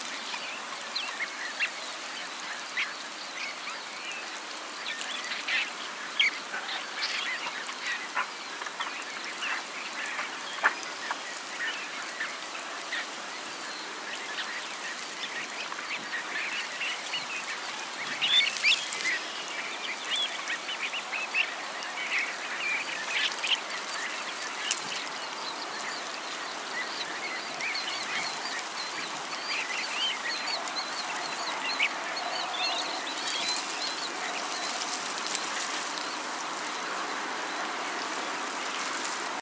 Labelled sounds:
Dunlin (Calidris alpina)
- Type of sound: call